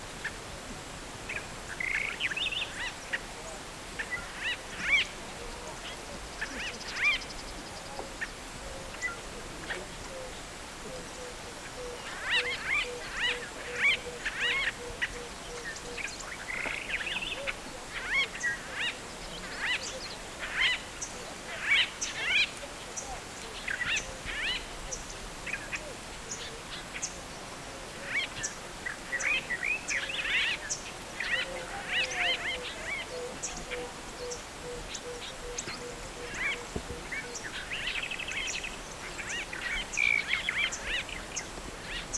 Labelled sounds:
White-fronted Bee-eater (Merops bullockoides)
- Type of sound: song
- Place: Kilombero river (sailing on the river), near Ifakara bridge, Ulanga, Morogoro Region, Tanzania
- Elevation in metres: 245
- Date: 2019-06-29 10:04